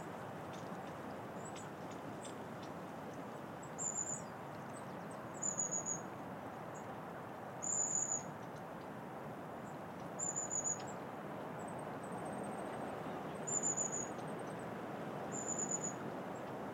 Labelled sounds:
Long-tailed Tit (Aegithalos caudatus)
- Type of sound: call